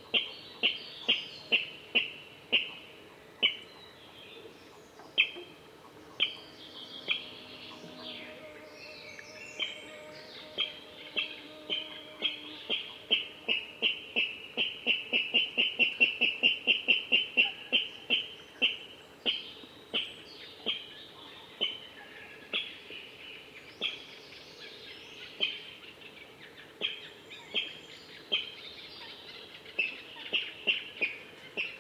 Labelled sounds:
Water Rail (Rallus aquaticus)
- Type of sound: call